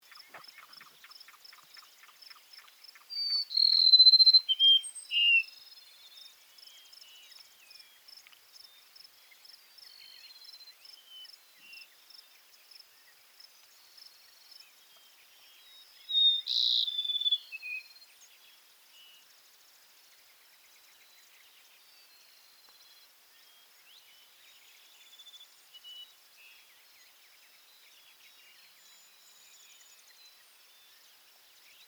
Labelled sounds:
Cassin's Sparrow (Peucaea cassinii)
- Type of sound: song
- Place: Santa Margarita Ranch, Pima County, Arizona, United States
- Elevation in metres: 1100
- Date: 2019-07-31 07:00
- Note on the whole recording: About 20m away in grassland with some small mesquite shrubs mixed in